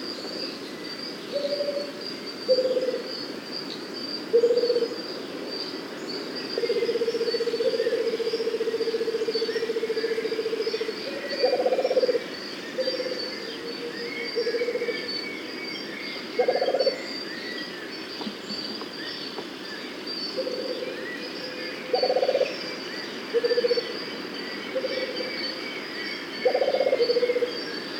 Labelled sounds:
Rufous-capped Motmot (Baryphthengus ruficapillus)
- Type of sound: song